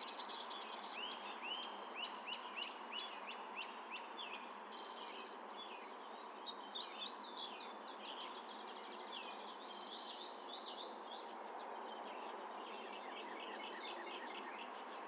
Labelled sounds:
Prairie Warbler (Setophaga discolor)
- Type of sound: song